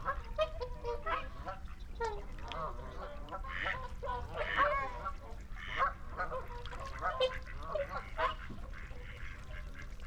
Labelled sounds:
Whooper Swan (Cygnus cygnus)